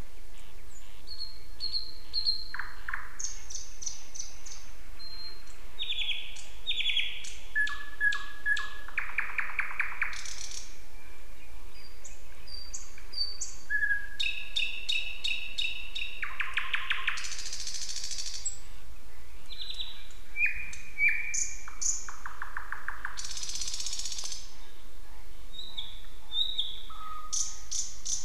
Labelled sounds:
Thrush Nightingale (Luscinia luscinia)
- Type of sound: song